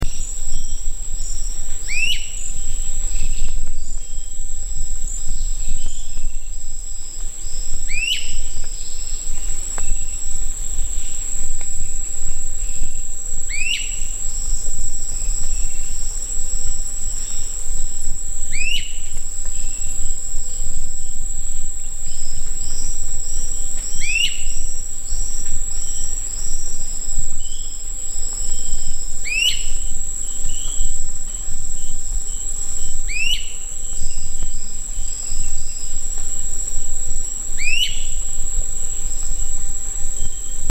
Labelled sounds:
Great Crested Flycatcher (Myiarchus crinitus)
- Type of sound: call, whreeep
- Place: Maldonado, Esmeraldas, Ecuador
- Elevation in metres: 35
- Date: 2010-01-25 08:35
- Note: natural vocalization, saw pale base of mandible, probable first record for western Ecuador